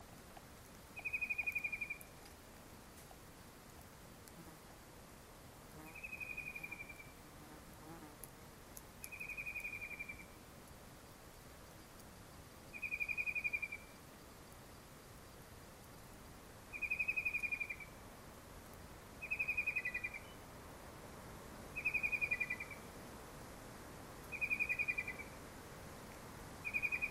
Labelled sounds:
Speckle-breasted Antpitta (Cryptopezus nattereri)
- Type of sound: call
- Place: Parque Provincial Cruce Caballero, San Pedro, Misiones, Argentina
- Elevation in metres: 615
- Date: 2012-05-19 10:01
- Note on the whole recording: Distance to mic. 10m. After playback of call. Somewhat atypical "rusty" quality to notes especially later in cut. On ground in thick bamboo-dominated understorey within open old growth Atlantic forest. Same individual as XC114467